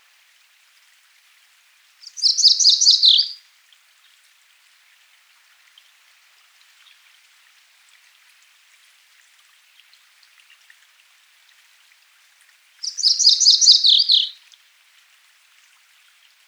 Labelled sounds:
MacGillivray's Warbler (Geothlypis tolmiei)
- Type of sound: song
- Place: Dawson Canyon, Kittitas County, Washington, United States
- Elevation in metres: 1000
- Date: 2022-06-13 09:02
- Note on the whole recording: Bird singing unseen in thick brush by small stream